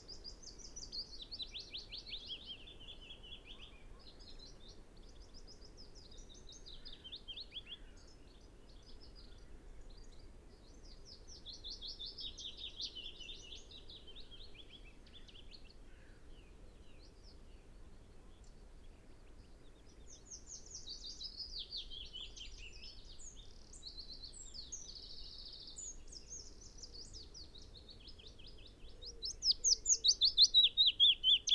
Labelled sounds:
Willow Warbler (Phylloscopus trochilus)